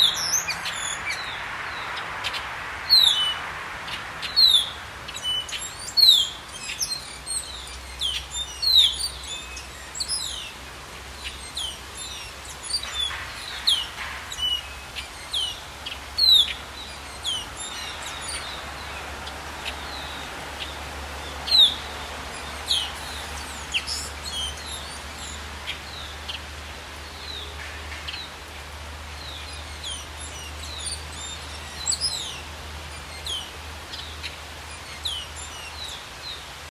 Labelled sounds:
Greyish Baywing (Agelaioides badius)